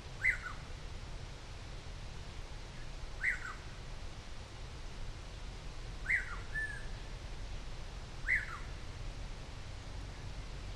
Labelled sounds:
Black-streaked Scimitar Babbler (Erythrogenys gravivox)
- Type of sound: song